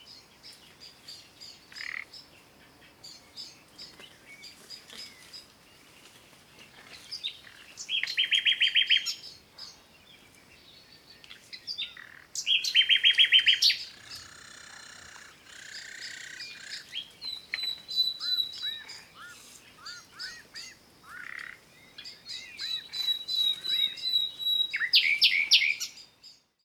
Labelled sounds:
Common Nightingale (Luscinia megarhynchos)
- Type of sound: song